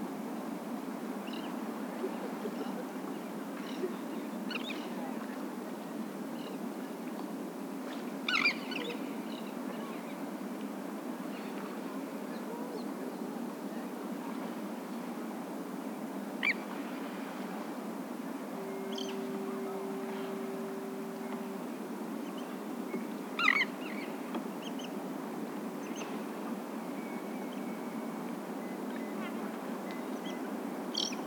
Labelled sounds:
Elegant Tern (Thalasseus elegans)
- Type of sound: call